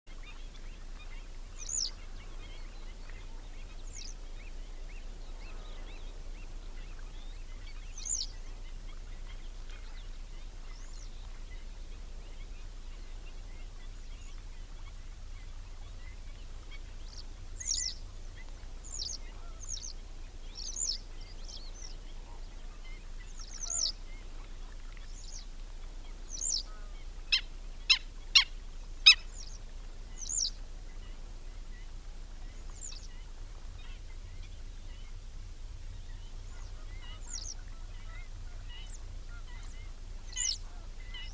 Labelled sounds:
Western Yellow Wagtail (Motacilla flava)
- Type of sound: call, song
- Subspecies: iberiae
- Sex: male
- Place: salinas de bonanza, sanlúcar de barrameda, cádiz, andalucía, Spain
- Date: 2016-06-18
- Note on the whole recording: Los muros de las salinas cubiertos de vegetación rala así como las praderas de almajo de la zona son un hábitat ideal para la especie